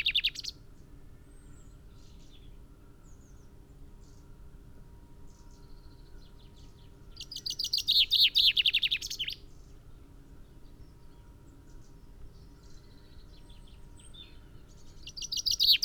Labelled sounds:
Common Chaffinch (Fringilla coelebs)
- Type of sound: song